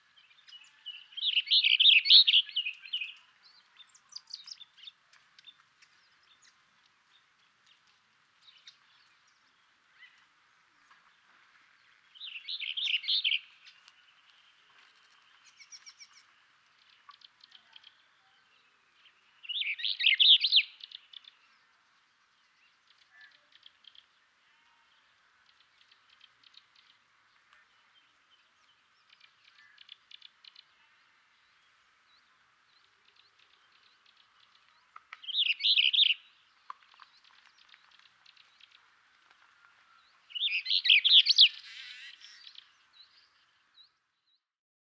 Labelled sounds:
Abyssinian Wheatear (Oenanthe lugubris)
- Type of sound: song